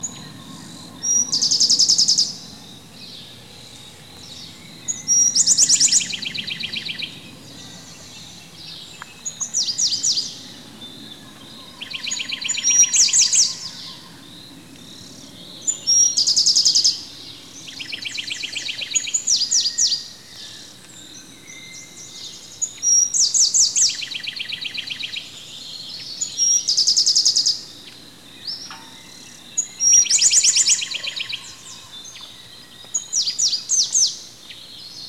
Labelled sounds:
Rufous-capped Brushfinch (Atlapetes pileatus)
- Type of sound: ID certainty 100%. (Archiv. tape 101 side A track 23 seq. A)